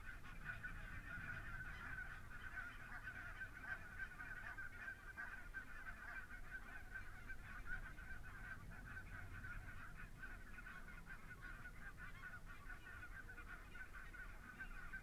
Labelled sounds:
Barnacle Goose (Branta leucopsis)
- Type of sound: call